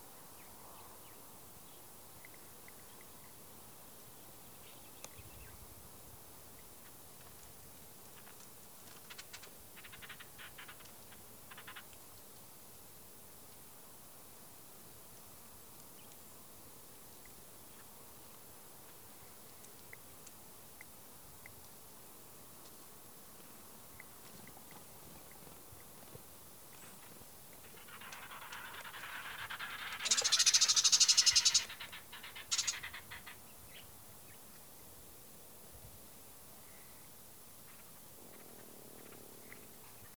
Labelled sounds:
Boucard's Wren (Campylorhynchus jocosus)